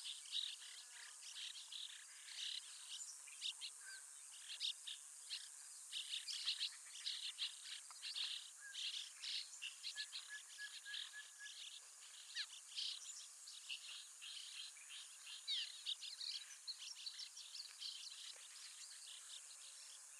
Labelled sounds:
American Cliff Swallow (Petrochelidon pyrrhonota)
- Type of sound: call